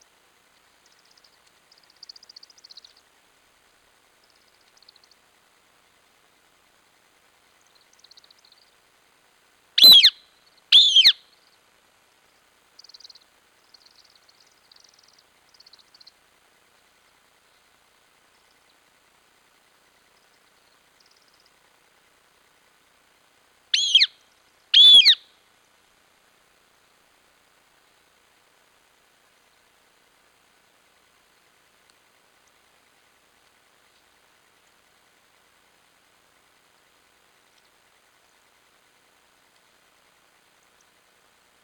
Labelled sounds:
Hen Harrier (Circus cyaneus)
- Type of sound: call